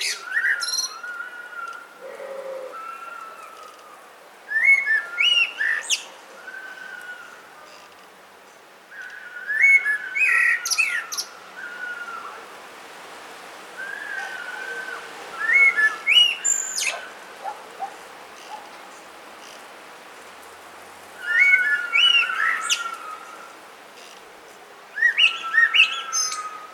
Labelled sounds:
Common Blackbird (Turdus merula)
- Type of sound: song